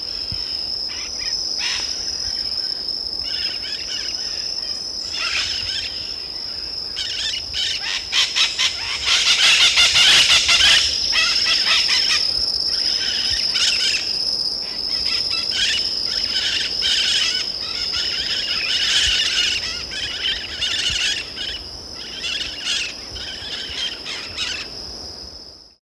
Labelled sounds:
White-eyed Parakeet (Psittacara leucophthalmus)
- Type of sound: call